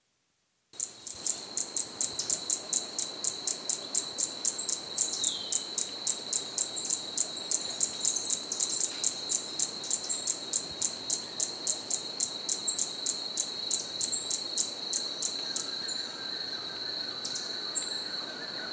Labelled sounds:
Speckled Hummingbird (Adelomyia melanogenys)
- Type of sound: call
- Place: Río Gazaunta cuenca alta, Miralindo, Medina, Cundinamarca, Colombia
- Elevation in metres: 1500